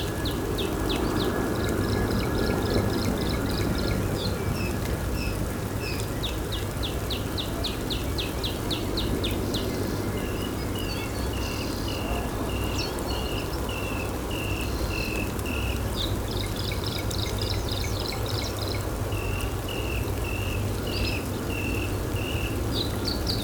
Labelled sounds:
Bluethroat (Luscinia svecica)
- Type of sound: song